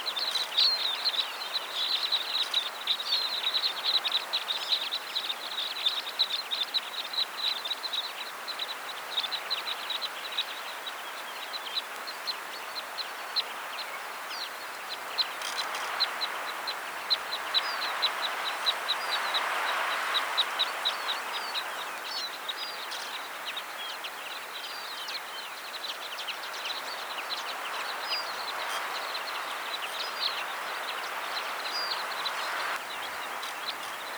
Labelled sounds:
Red Crossbill (Loxia curvirostra)
- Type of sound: flight call